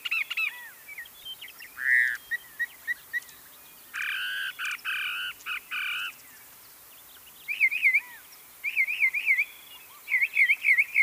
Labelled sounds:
Northern Mockingbird (Mimus polyglottos)